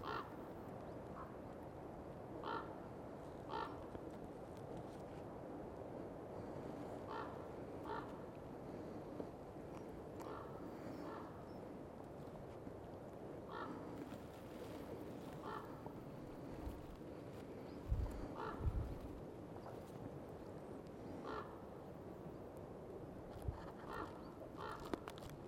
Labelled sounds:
Northern Raven (Corvus corax)
- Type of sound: flight call
- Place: Osmoloda, Rozhnyativs'kyi district, Ivano-Frankivsk Oblast, Ukraine
- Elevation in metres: 1300
- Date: 2023-08-26 12:30